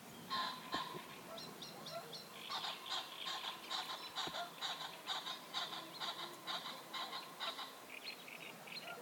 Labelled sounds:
Common Pheasant (Phasianus colchicus)
- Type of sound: flight call
- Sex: male
- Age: adult
- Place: Gmina Podegrodzie (near Podegrodzie), nowosądecki, Lesser Poland Voivodeship, Poland
- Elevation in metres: 300
- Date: 2022-05-26 19:00